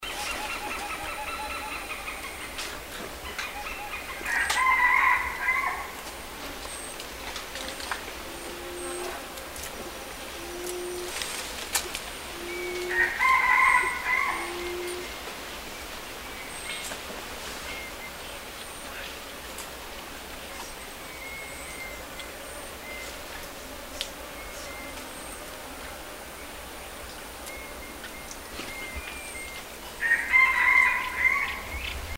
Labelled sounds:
Red Junglefowl (Gallus gallus)
- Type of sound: song
- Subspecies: spadiceus
- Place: Bo Nok bird blind, Phetchaburi, Thailand
- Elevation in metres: 125
- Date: 2012-01-23